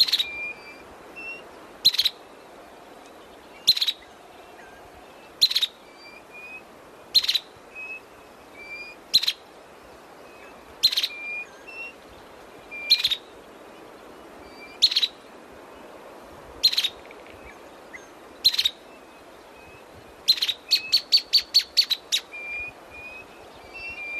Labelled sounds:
White-throated Tyrannulet (Mecocerculus leucophrys)